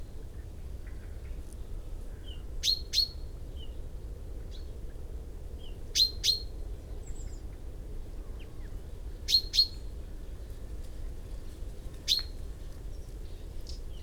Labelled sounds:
Common Chaffinch (Fringilla coelebs)
- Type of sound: call
- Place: Ryedale District (near West Heslerton), North Yorkshire, England, United Kingdom
- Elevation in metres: 170
- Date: 2017-10-30 08:08